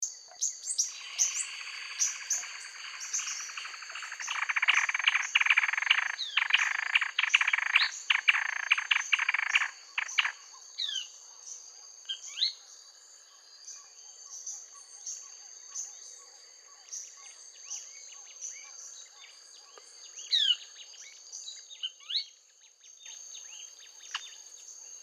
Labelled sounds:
Plain Softtail (Thripophaga fusciceps)
- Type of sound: call, duet, song
- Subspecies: fusciceps
- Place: RN Chuchini, Beni Department, Bolivia
- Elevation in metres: 150
- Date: 2021-11-10 05:50